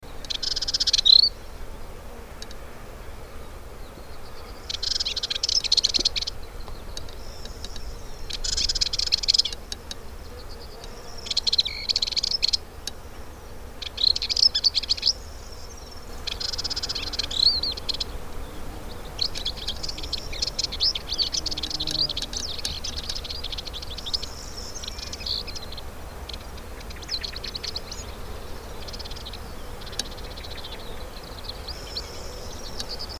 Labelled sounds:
Rüppell's Warbler (Curruca ruppeli)
- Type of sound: song
- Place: Badavut, Ayvalık, Turkey
- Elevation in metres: 10
- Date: 2012-04-07 10:30
- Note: Male singing perched and then in flight display away from recordist